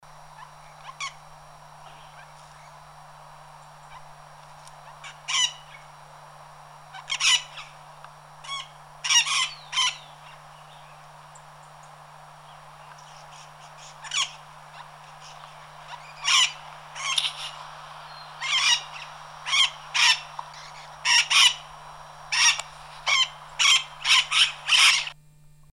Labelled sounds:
Austral Parakeet (Enicognathus ferrugineus)
- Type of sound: call
- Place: Glaciers National Park, Argentina
- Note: Recording taken off video